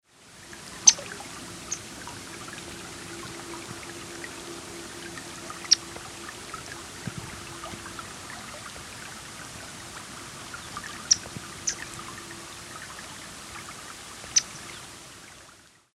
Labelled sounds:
Sooty Tyrannulet (Serpophaga nigricans)
- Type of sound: call
- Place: Cristiano Muerto, Buenos Aires, Argentina
- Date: 2005-07-15